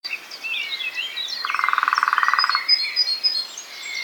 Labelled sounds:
Lesser Spotted Woodpecker (Dryobates minor)
- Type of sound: drumming
- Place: Geel, Antwerpen, Vlaanderen, Belgium
- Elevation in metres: 20
- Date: 2018-04-16 07:50